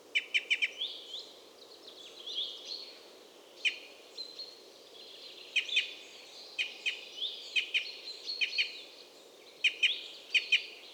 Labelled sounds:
Red Crossbill (Loxia curvirostra)
- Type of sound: alarm call, flight call
- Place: Saint-Léger-en-Yvelines, Yvelines, Île-de-France, France
- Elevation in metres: 130
- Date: 2021-03-07 08:00